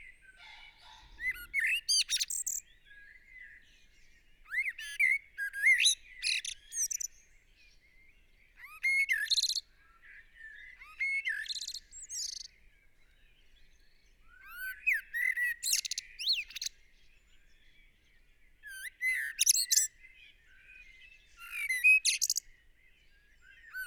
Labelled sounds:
Common Blackbird (Turdus merula)
- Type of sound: song